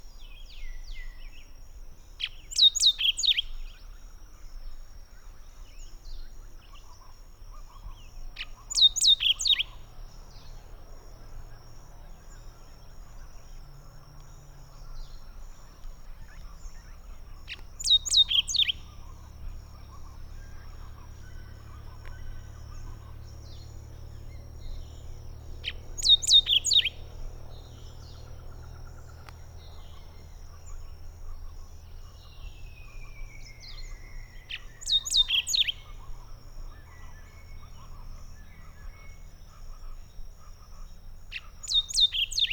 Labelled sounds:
Rusty Sparrow (Aimophila rufescens)
- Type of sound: song
- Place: Cayo; Mountain Pine Ridge Forest Reserve, Belize
- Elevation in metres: 420
- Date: 2016-05-10 06:00
- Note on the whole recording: Approximately 30 feet away. Same individual as XC318945. Field Number: BZ2016 JRS 006